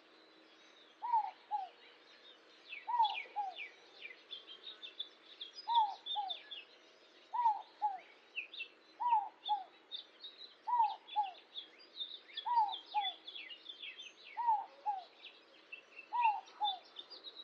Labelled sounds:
Inca Dove (Columbina inca)
- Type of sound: song